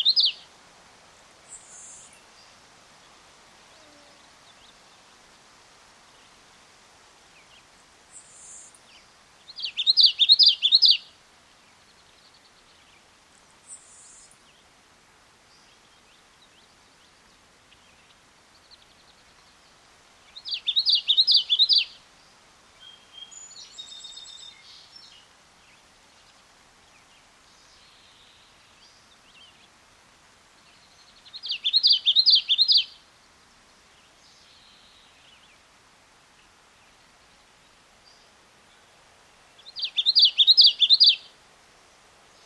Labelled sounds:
Common Yellowthroat (Geothlypis trichas)
- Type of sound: song